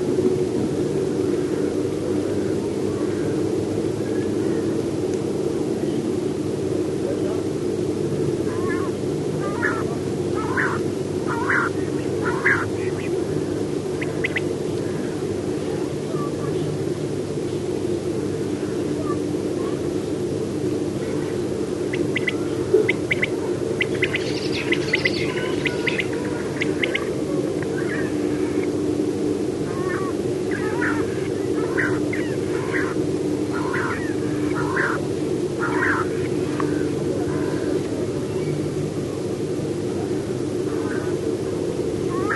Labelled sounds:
Common Quail (Coturnix coturnix)